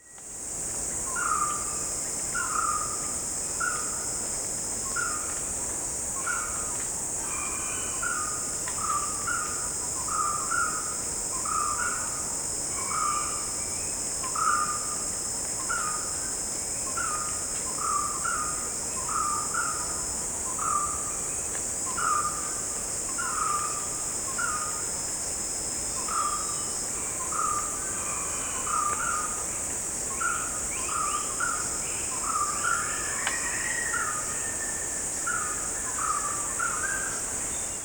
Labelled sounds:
Yellow-fronted Barbet (Psilopogon flavifrons)
- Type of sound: song
- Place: Sinharaja Forest Reserve, Sri Lanka
- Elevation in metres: 650
- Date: 2014-05-31 07:00